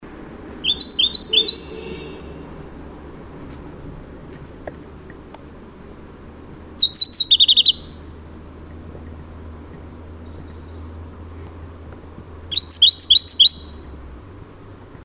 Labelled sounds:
Green-crowned Warbler (Phylloscopus burkii)
- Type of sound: song
- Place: Chamoli, Uttarakhand, India
- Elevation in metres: 2900
- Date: 2013-05-23 10:00